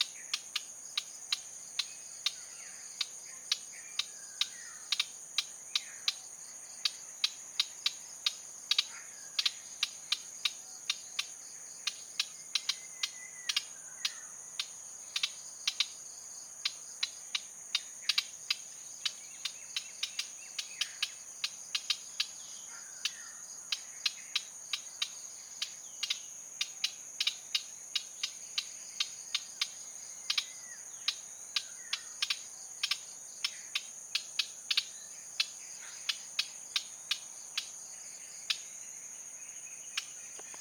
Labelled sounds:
Oriental Reed Warbler (Acrocephalus orientalis)
- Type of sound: call